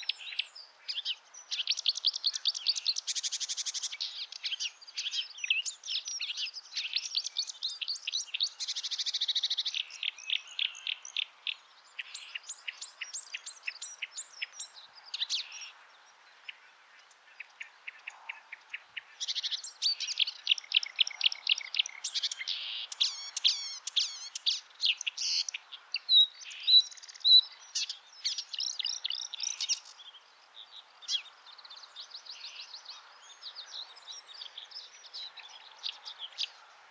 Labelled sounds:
Marsh Warbler (Acrocephalus palustris)
- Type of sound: song